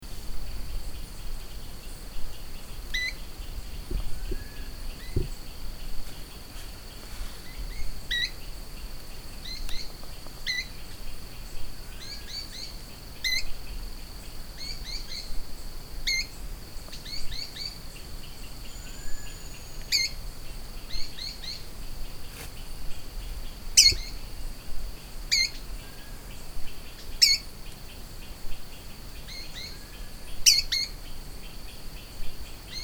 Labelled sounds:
Azara's Spinetail (Synallaxis azarae)
- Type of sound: call
- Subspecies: superciliosa
- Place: Abajo de Aguada del Tigre, PN Calilegua, Jujuy, Argentina
- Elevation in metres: 1300
- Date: 2013-01-25